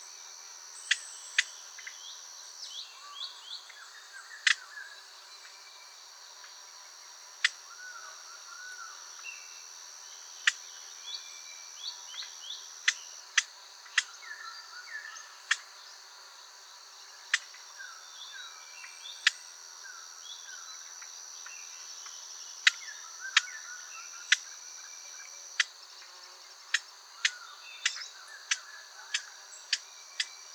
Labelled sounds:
Manchurian Bush Warbler (Horornis canturians)
- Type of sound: call